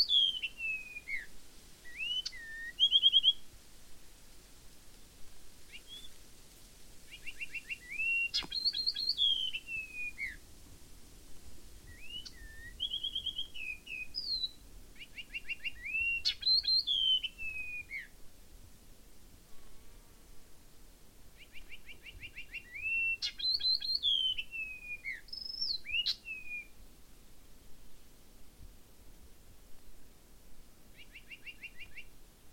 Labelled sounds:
Mountain Yellow Warbler (Iduna similis)
- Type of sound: song